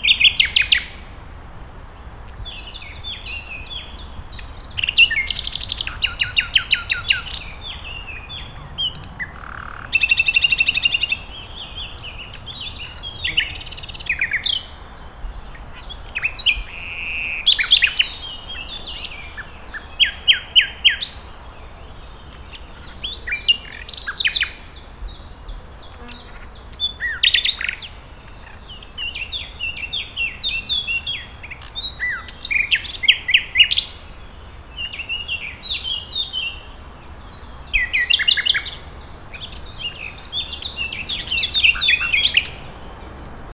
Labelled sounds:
Common Nightingale (Luscinia megarhynchos)
- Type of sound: song